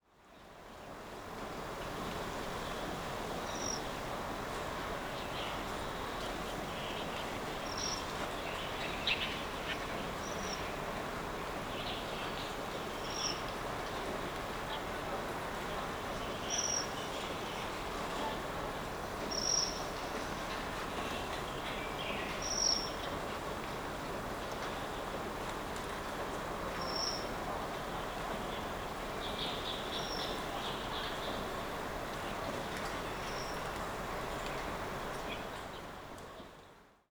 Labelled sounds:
Ryukyu Minivet (Pericrocotus tegimae)
- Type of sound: call, flight call
- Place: Tianlin Community, Shanghai, China
- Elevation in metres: 10
- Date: 2022-12-04 08:57
- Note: unattended recording, urban habitat, light rain most likely ID, same individual as in XC764949 recorded synchronously from different recorder position, clearest note at 00:22 uncommon winter vagrant in Shanghai